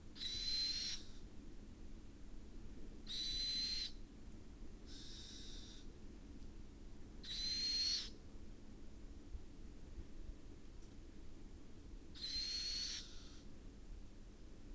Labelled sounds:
Little Owl (Athene noctua)
- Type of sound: call